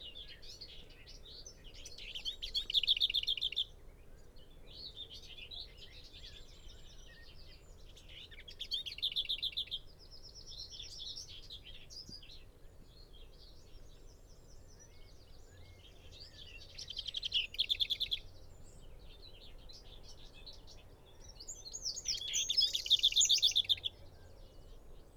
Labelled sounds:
Lesser Whitethroat (Curruca curruca)
- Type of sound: song, subsong
- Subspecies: curruca
- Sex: male
- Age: adult
- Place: Ryedale District, (near Helperthorpe), North Yorkshire, England, United Kingdom
- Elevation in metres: 100
- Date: 2022-04-29 06:49